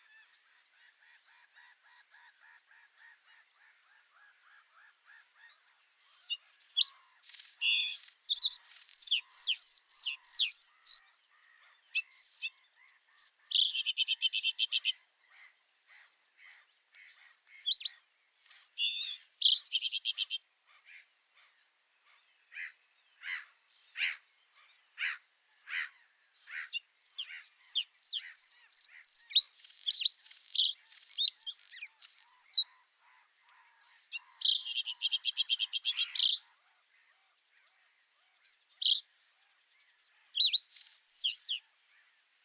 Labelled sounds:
Bluethroat (Luscinia svecica)
- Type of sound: song
- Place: Hensies, Hainaut, Wallonie, Belgium
- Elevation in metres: 20
- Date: 2020-04-17 08:30